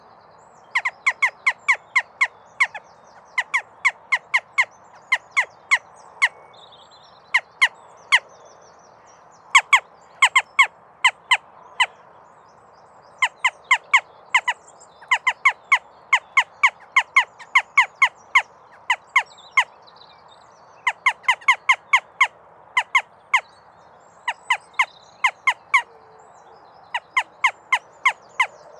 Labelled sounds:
Western Jackdaw (Coloeus monedula)
- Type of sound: call
- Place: Hessay, York, England, United Kingdom
- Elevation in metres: 20
- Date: 2024-04-04 07:00